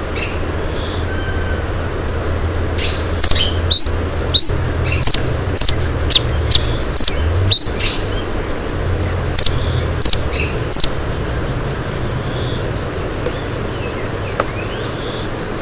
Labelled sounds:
Scaly-breasted Hummingbird (Phaeochroa cuvierii)
- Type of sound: song